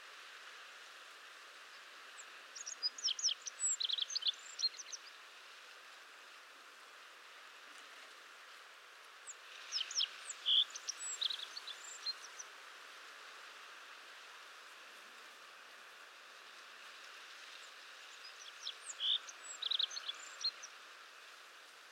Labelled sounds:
Rock Bunting (Emberiza cia)
- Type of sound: song
- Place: Arrondissement de Nice (near Guillaumes), Alpes-Maritimes, Provence-Alpes-Côte d'Azur, France
- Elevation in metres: 900
- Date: 2022-06-09 16:30